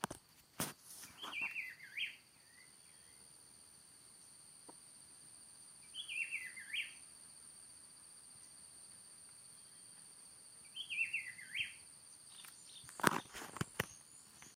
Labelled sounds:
Rufous-browed Peppershrike (Cyclarhis gujanensis)
- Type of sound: song
- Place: Vereda San José, Villavicencio, Meta, CO, Colombia
- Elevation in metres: 550
- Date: 2019-05-04 11:48
- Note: Borde de camino, en árbol de 9 metros de alto perchada en el dosel